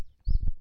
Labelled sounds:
Common Chiffchaff (Phylloscopus collybita)
- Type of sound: call
- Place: Leighton Moss, Silverdale, Lancashire, England, United Kingdom
- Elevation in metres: 10
- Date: 2017-04-22 08:00
- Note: sweeoo call